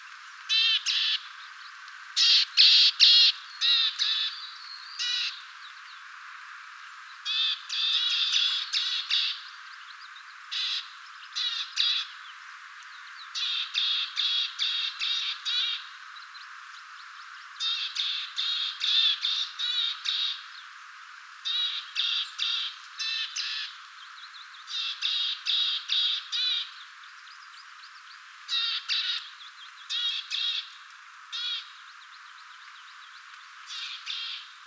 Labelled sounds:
Willow Tit (Poecile montanus)
- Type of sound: call
- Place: Tankhoy, Kabansky District, Zapovednik Reserve, Buryatiya Republits, Russia, Russian Federation
- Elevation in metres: 525
- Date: 2018-05-31 11:37